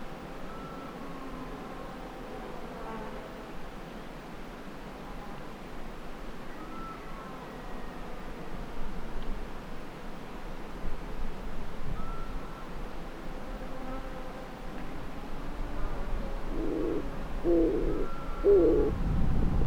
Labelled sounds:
Dusky Turtle Dove (Streptopelia lugens)
- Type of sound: song